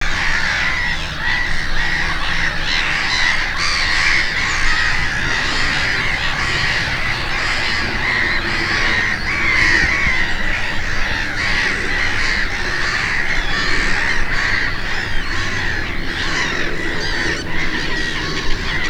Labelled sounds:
Black-headed Gull (Chroicocephalus ridibundus)
- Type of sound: call
- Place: Fishers Green, Lea Valley Park, United Kingdom
- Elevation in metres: 20
- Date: 2023-06-10 08:46